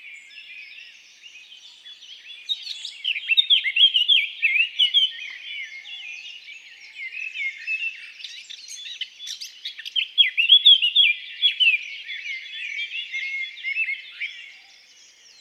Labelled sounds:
Eurasian Blackcap (Sylvia atricapilla)
- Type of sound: song